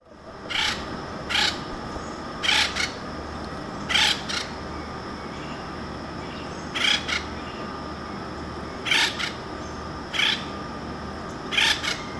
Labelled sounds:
Acorn Woodpecker (Melanerpes formicivorus)
- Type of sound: song
- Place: Santuario Bosque de Niebla, Mexico
- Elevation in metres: 1400
- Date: 2017-03-27 15:50